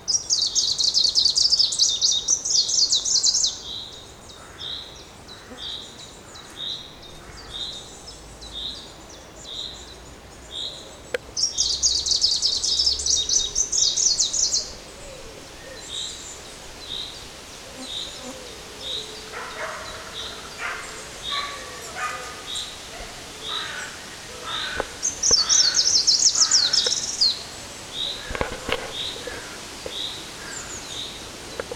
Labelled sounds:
Greenish Warbler (Phylloscopus trochiloides)
- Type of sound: song